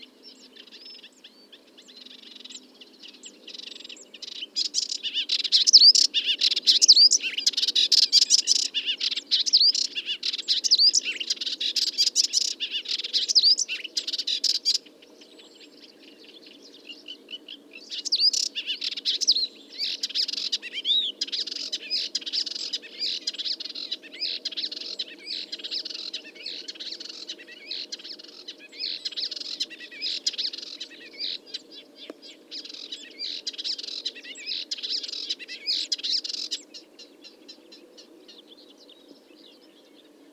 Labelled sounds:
Melodious Warbler (Hippolais polyglotta)
- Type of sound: song
- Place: Frossay, Loire-Atlantique, Pays de la Loire, France
- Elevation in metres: 0
- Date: 2017-06-04 08:18